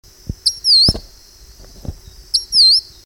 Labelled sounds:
Spot-tailed Nightjar (Hydropsalis maculicaudus)
- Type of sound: song
- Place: Waterland, Suriname
- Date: 2004-11-14